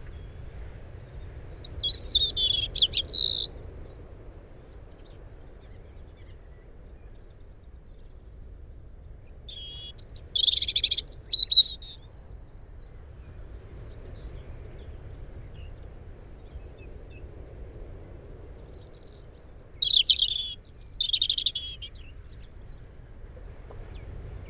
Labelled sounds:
European Robin (Erithacus rubecula)
- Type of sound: song